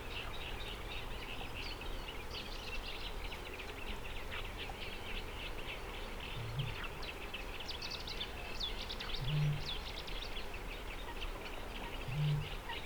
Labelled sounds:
Eurasian Bittern (Botaurus stellaris)
- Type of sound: song